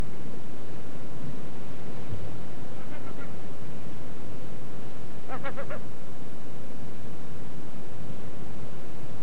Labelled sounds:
Great Black-backed Gull (Larus marinus)
- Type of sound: flight call
- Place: Derrynafinnia, County Cork, Ireland
- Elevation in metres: 10
- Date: 2021-05-07 8:00